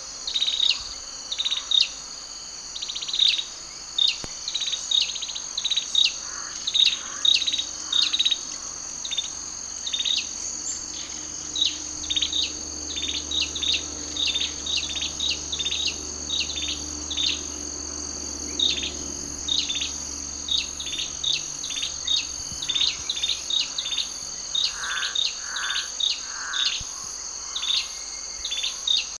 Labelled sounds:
Dark-necked Tailorbird (Orthotomus atrogularis)